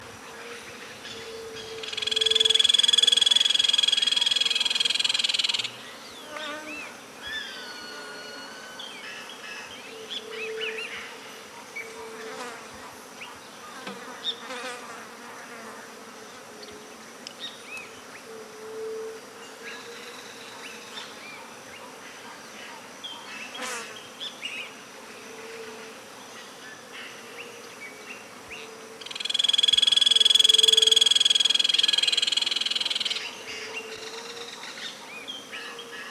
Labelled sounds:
Grey-crowned Woodpecker (Colaptes auricularis)
- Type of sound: call
- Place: La Bajada, Nayarit, Mexico
- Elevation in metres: 50
- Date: 2002-04-01 09:30
- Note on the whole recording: ID certainty 100%. (Archiv. tape 145 side A track 37 seq. A)